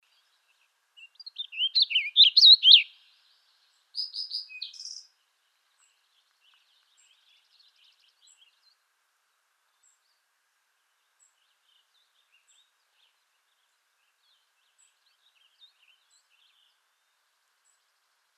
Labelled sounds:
Warbling Vireo (Vireo gilvus)
- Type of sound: song
- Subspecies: brewsteri
- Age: adult
- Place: Snake Creek, Great Basin N.P., Nevada, United States
- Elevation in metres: 2000
- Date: 2018-06-09 05:30
- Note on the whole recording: interval shortened by 15 seconds at 0:22; individual no 4 recorded on this date [no 3 trashed or lost or ?]